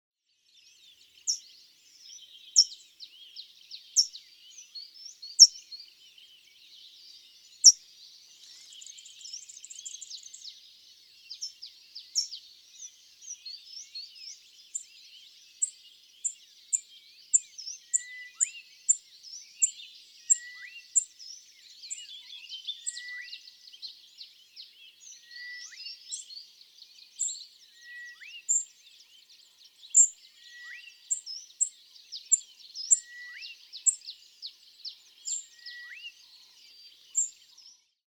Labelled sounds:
Yellow Bishop (Euplectes capensis)
- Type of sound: song
- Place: Paarl Mountain area, Paarl, Western Cape, South Africa
- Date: 2017-09-17 07:00